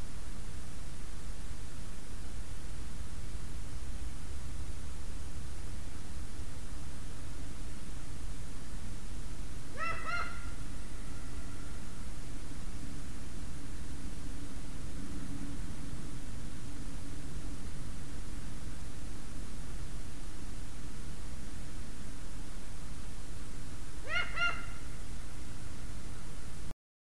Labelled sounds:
Eurasian Eagle-Owl (Bubo bubo)
- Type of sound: call